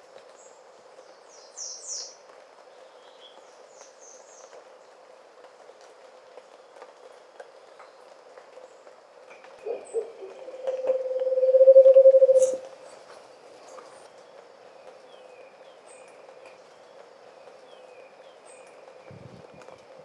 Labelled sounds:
Scaled Antpitta (Grallaria guatimalensis)
- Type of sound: song